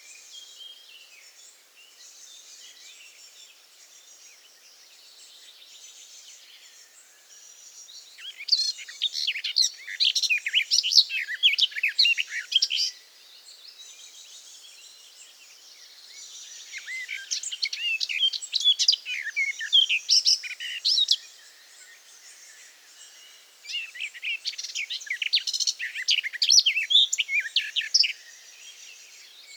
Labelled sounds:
Garden Warbler (Sylvia borin)
- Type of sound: song